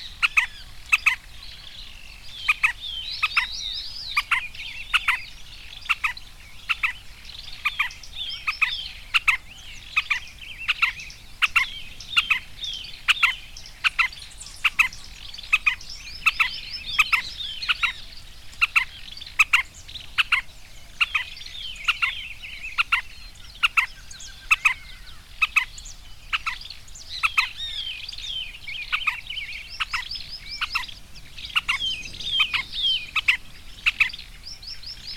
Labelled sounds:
Red-shouldered Spinetail (Synallaxis hellmayri)